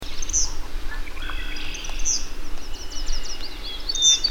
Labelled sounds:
Eastern Kingbird (Tyrannus tyrannus)
- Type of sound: km south of Fishing Lake, SK call
- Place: Canada
- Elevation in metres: 3
- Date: 2013-06-04 19:37